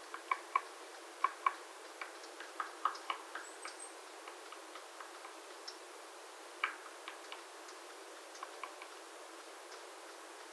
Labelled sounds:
Great Spotted Woodpecker (Dendrocopos major)